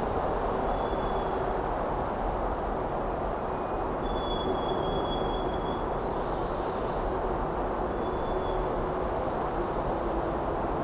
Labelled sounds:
White-throated Sparrow (Zonotrichia albicollis)
- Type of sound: song